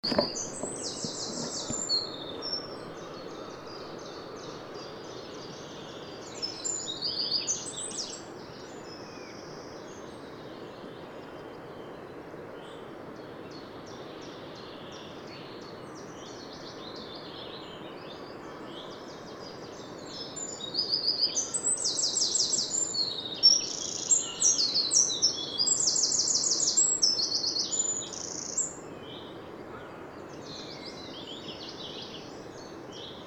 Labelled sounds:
Eurasian Wren (Troglodytes troglodytes)
- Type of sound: song
- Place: Netherlands Bomenland, Vlieland, Netherlands
- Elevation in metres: 0
- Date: 2010-05-05 7:06